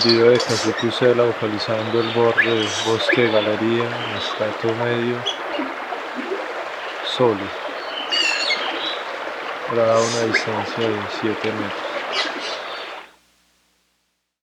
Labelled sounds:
Yellow-rumped Cacique (Cacicus cela)
- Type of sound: call